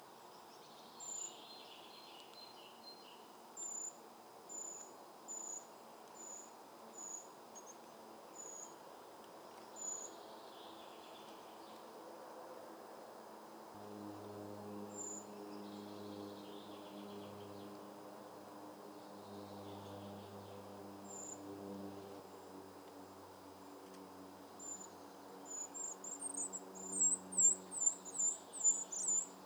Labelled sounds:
Eurasian Treecreeper (Certhia familiaris)
- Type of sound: call
- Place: Alland, Baden District, Lower Austria, Austria
- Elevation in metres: 500
- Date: 2024-03-11 10:00